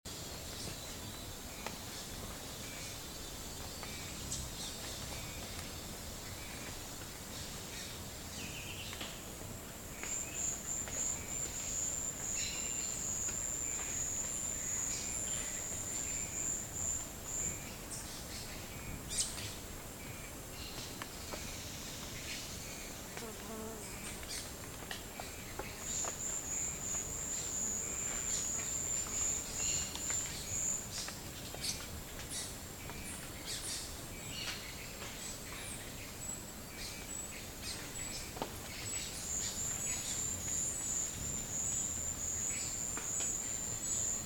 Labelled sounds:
Red-legged Honeycreeper (Cyanerpes cyaneus)
- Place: PNN Chiribiquete, cuñaré, Colombia
- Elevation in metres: 350
- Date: 2000-01-11